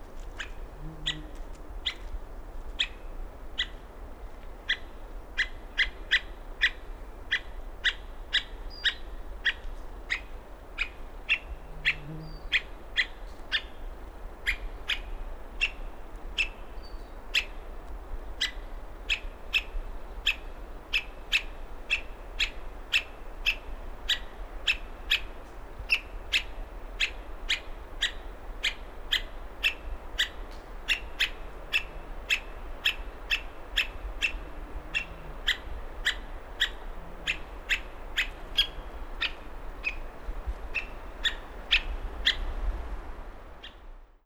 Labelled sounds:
Eurasian Three-toed Woodpecker (Picoides tridactylus)
- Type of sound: alarm call